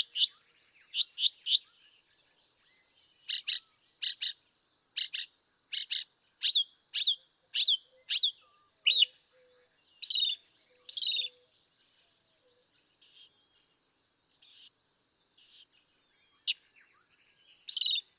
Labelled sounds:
Northern Mockingbird (Mimus polyglottos)